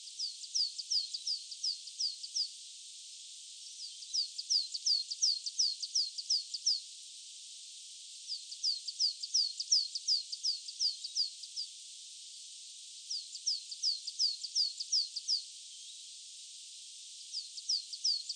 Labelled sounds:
Coal Tit (Periparus ater)
- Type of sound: song